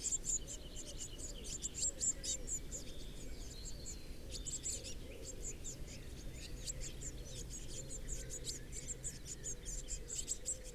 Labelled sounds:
Eurasian Blue Tit (Cyanistes caeruleus)
- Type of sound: call